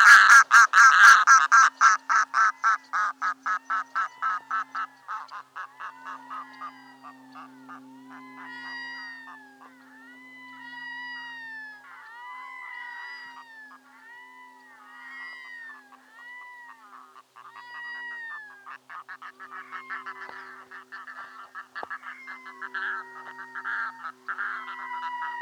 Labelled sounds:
Red-throated Loon (Gavia stellata)